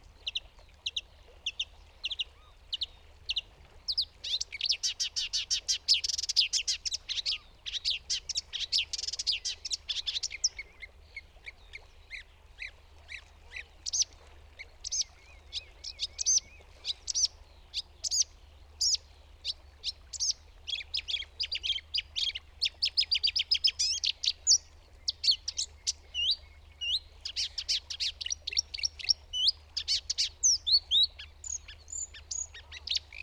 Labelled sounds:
Marsh Warbler (Acrocephalus palustris)
- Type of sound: song